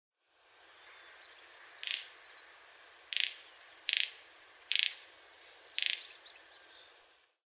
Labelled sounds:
Greater Roadrunner (Geococcyx californianus)
- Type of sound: billed snapping
- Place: west end of Monument Rd, Tijuana River Valley, San Diego Co, California, United States
- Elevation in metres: 10
- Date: 2012-11-22 08:35